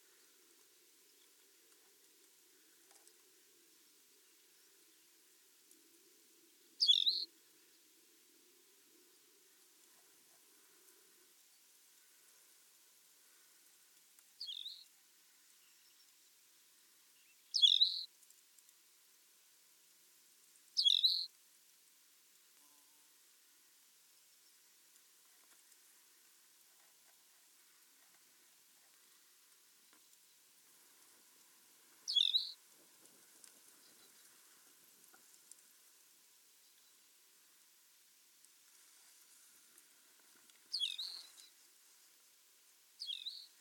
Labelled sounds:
Tawny Pipit (Anthus campestris)
- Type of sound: song